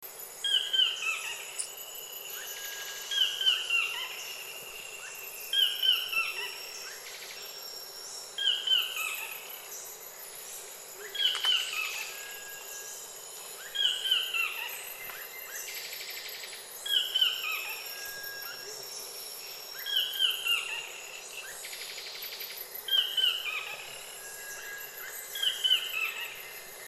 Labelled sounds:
Buff-throated Foliage-gleaner (Automolus ochrolaemus)
- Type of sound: song
- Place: Purus River, Boca do Acre, State of Amazonas, Brazil
- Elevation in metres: 150
- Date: 2017-07-25 06:30
- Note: FCF02215 - Fonoteca Casa da Floresta